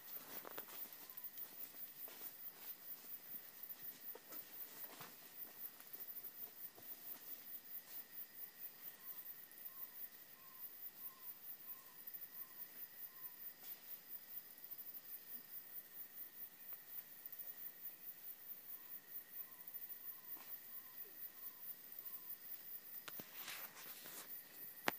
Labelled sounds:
Albertine Owlet (Glaucidium albertinum)
- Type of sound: call
- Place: Western Province, Rwanda
- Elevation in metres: 2100
- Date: 2017-06-05 22:30
- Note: This sound was recorded in the night of Monday June 5, 2017 when we were out for a night walk looking for nocturnal primates. It was recorded using an iphone 4, therefore downloaded as an MPEG-4 Audio (.m4a). The only modification made on the audio was to convert it into an mp3 audio using the zamzar free online conversion. The record was neither filtered,nor were the intervals shortened. The record was taken in Nyungwe National Park montane and rain forest, near Kamiranzovu swamp where the bird has been seen several times. The vegetation is a primary forest dominated by Parinari excelsa, Carapa grandiflora, and Strombosia scheffleri. In the same period, the calls of Ruwenzori nightjar, red-chested Owlet, and the tree hyrax were heard; though not included in this record. Even though Nyungwe is a rain forest, it hadn't rained that day (it was already the begenning of a dry season here). Moonlight was shining with clear sky, however, under tall trees, the light was seen only through small canopy gaps. We were not able to observe behavior, plumage, sex, or any other details that required having visualized the bird. The sound is close to that of African Barred Owlet which inhabits other regions of Africa. Ngirababyeyi Venerand (who has worked in the ornithology team in Nyungwe for twenty years now) confirmed without hesitation that this call belongs to the Albertine Owlet. He was with us on the during the night walk when I recorded this bird. He was familiar with that call and knew well that it is made by the Albertine Owlet but had never had a chance to record it. Note also that the call is much louder than in the recording because I used a telephone to record it and I was around 250 meters away!